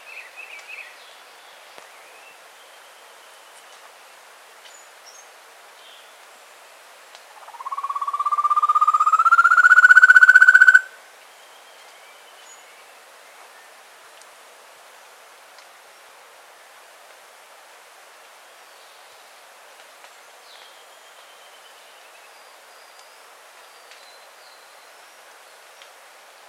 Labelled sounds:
Rufous-tailed Antthrush (Chamaeza ruficauda)
- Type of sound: song